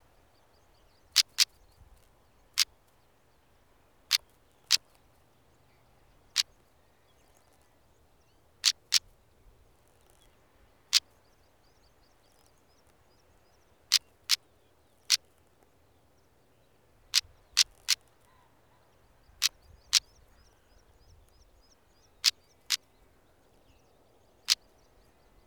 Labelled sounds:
European Stonechat (Saxicola rubicola)
- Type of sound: call
- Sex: female
- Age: adult
- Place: Druridge Bay, Northumberland, England, United Kingdom
- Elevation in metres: 0
- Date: 2002-06-25 06:00
- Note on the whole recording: distraction-call above nest; very close, mic placed on perch